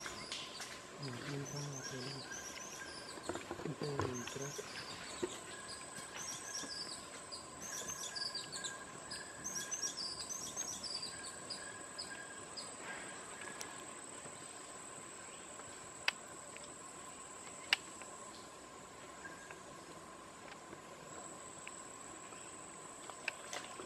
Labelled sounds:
Straight-billed Hermit (Phaethornis bourcieri)
- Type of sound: song
- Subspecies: bourcieri
- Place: Finca Larandia, Vereda Peneya, Puerto Asís, Putumayo, Colombia
- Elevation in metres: 280
- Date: 2018-06-11 09:30